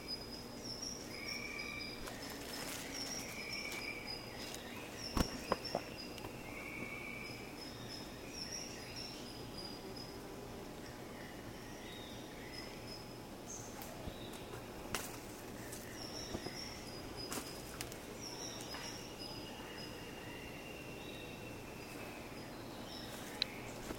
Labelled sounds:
White-crowned Tapaculo (Scytalopus atratus)
- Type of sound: song